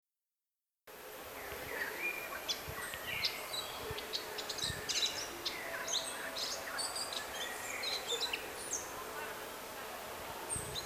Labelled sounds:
Eurasian Blackcap (Sylvia atricapilla)
- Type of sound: song
- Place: Skaryszewski Park, Warsaw, Poland
- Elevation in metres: 100
- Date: 2009-06-28 20:45
- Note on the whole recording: Plastic song of a male, the same bird as XC36301